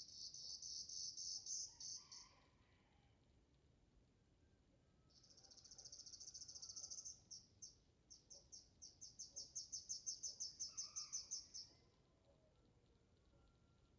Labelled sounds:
Cyprus Wheatear (Oenanthe cypriaca)
- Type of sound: song